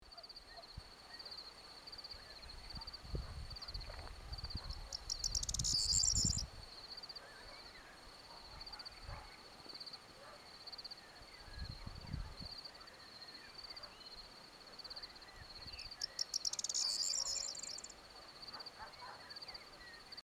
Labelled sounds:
Corn Bunting (Emberiza calandra)
- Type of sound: song
- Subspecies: calandra
- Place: Toky, Pidvolochys'kyi district, Ternopil's'ka oblast, Ukraine
- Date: 2020-05-17 20:02